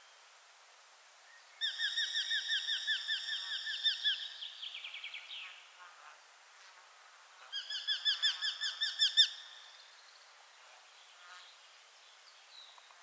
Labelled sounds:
Eurasian Hobby (Falco subbuteo)
- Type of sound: alarm call, flight call
- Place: Gmina Brusy (near Kaszuba Leśna), Powiat chojnicki, Pomorskie, Poland
- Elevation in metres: 160
- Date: 2021-06-25 11:00
- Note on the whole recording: pine forest at the clearing